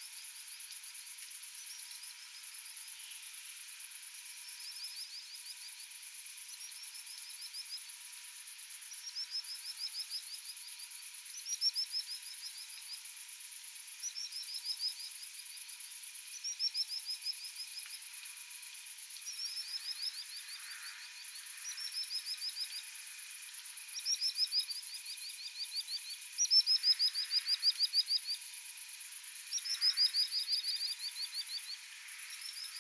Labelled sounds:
Common Sandpiper (Actitis hypoleucos)
- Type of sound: nocturnal flight call